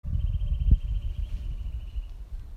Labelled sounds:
Eurasian Nuthatch (Sitta europaea)
- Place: Forest, Poland
- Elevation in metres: 128
- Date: 2022-03-18 16:00
- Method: in the hand
- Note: It was near lake in the forest, and there was a bit of meadow